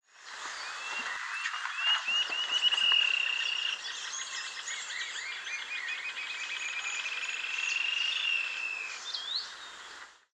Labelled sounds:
Rufous-tailed Jacamar (Galbula ruficauda)
- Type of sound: song
- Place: Parque Nacional del Arroz (La Guaira)Estación Ferrocarril Caldas Viejo, Alvarado, Tolima, Colombia
- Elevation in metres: 400
- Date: 2020-01-10 13:28